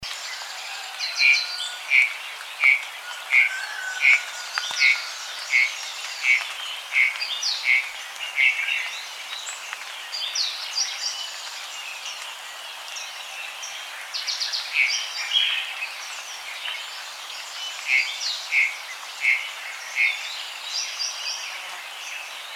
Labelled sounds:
Chinspot Batis (Batis molitor)
- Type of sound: call
- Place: Spring Valley, Nairobi, Kenya
- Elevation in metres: 1700
- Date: 1998-10-02 07:15